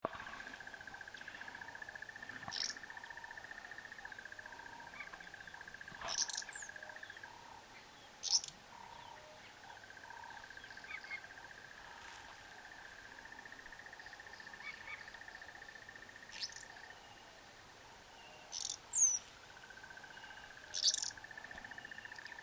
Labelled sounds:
Fiscal Flycatcher (Melaenornis silens)
- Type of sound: call
- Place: Biddulphsberg, Senekal, Free State, South Africa
- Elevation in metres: 1600
- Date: 2021-08-25 17:30